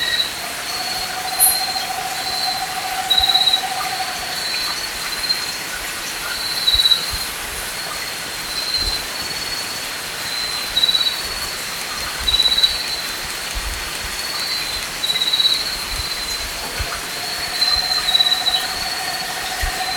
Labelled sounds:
Middle American Screech Owl (Megascops guatemalae)
- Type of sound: song